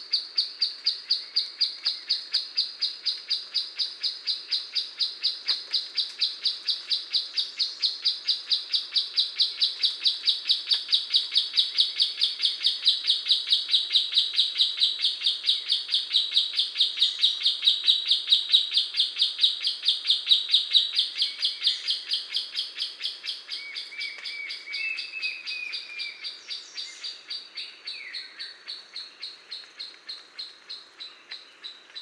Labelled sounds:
Plain-winged Woodcreeper (Dendrocincla turdina)
- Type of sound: song